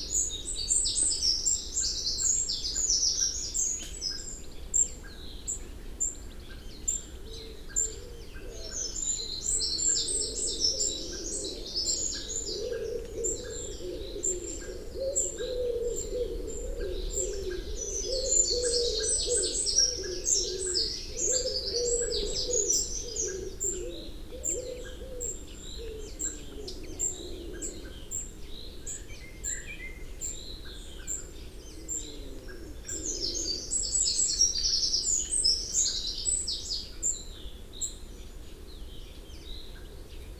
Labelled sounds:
Spotted Flycatcher (Muscicapa striata)
- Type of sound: call